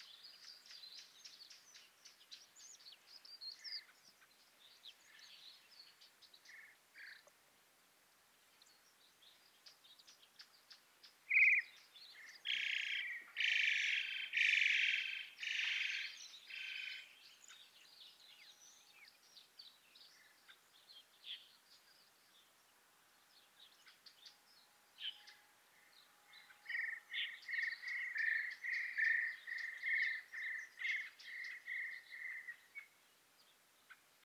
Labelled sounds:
Black-collared Starling (Gracupica nigricollis)